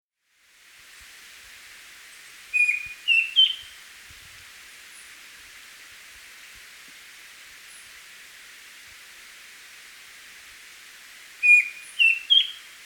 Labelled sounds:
Brown-banded Antpitta (Grallaria milleri)
- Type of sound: song
- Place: R.N. Rio Blanco, Caldas, Colombia
- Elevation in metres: 2600
- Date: 2009-12-30 10:50